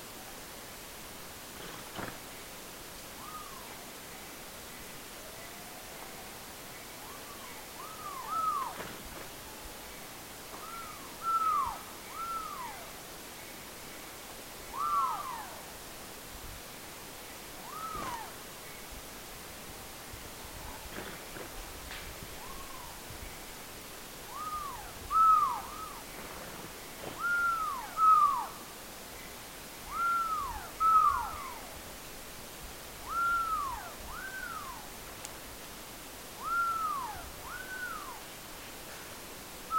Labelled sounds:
Bar-tailed Trogon (Apaloderma vittatum)
- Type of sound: call